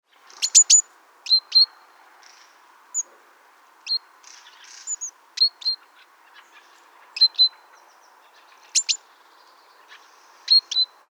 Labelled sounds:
Great Tit (Parus major)
- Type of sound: call
- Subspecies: major
- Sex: male
- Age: adult
- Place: Gmina Ruda-Huta (near Hniszów), chełmski, Lubelskie, Poland
- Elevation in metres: 170
- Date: 2021-01-01 13:00